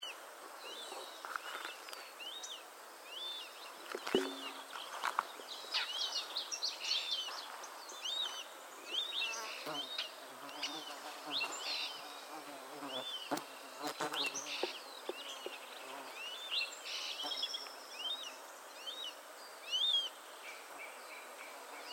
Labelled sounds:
Zone-tailed Hawk (Buteo albonotatus)
- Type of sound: call
- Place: SW Patagonia, Arizona, United States
- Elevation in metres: 1185
- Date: 2011-08-26 08:15
- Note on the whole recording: Two birds vocalizing as they approached one another in the air over a ridge, one of which appeared to be carrying a prey item